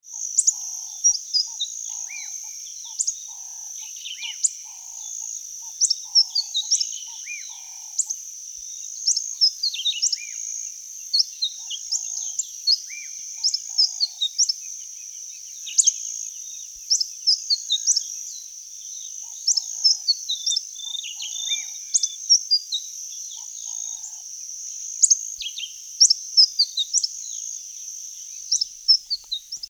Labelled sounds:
Short-winged Cisticola (Cisticola brachypterus)
- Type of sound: song
- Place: Kasanka National Park, Zambia
- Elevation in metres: 1200
- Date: 2020-04-06